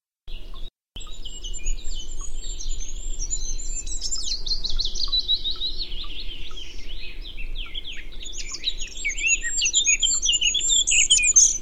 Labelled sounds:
Goldcrest (Regulus regulus)
- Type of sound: song
- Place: Malá Morava, Jeřáb hill, Czech Republic
- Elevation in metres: 900
- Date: 2012-05-27 07:30